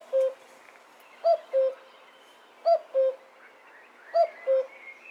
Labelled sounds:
Common Cuckoo (Cuculus canorus)
- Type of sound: song
- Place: Comines-Warneton, Hainaut, Wallonie, Belgium
- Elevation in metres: 20
- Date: 2018-05-18 22:00